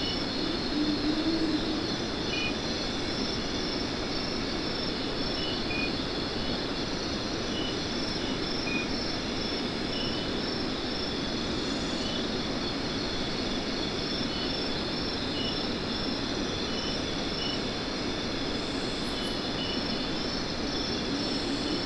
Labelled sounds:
Nocturnal Curassow (Nothocrax urumutum)
- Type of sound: song